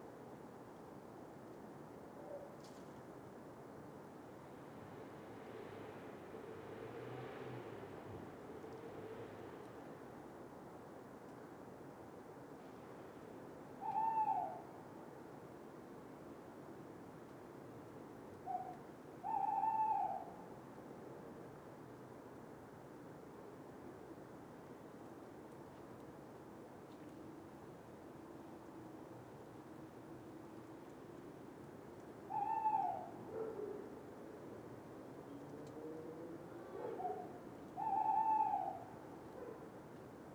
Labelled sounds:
Tawny Owl (Strix aluco)
- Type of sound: song